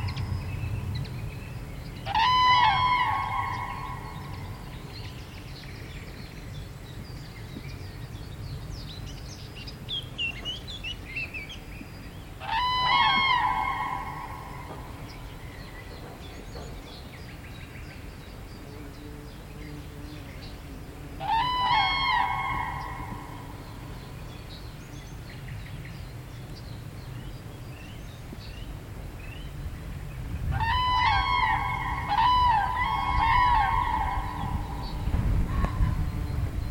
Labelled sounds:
Common Crane (Grus grus)
- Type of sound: song